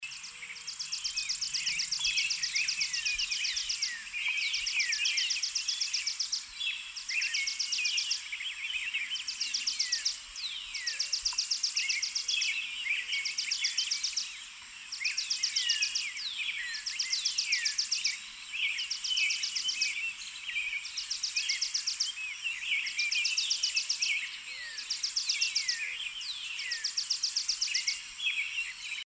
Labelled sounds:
Chipping Sparrow (Spizella passerina)
- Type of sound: song
- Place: Riviera Rd, backyard, United States
- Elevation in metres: 320
- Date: 2015-07-10